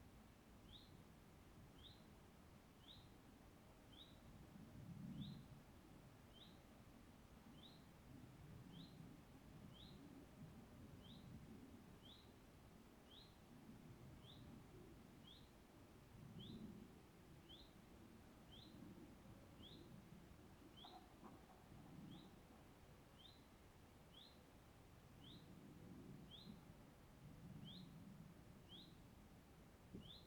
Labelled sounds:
Common Chiffchaff (Phylloscopus collybita)
- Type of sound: call